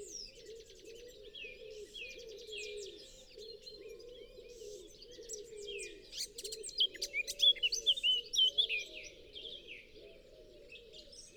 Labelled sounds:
Eurasian Blackcap (Sylvia atricapilla)
- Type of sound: song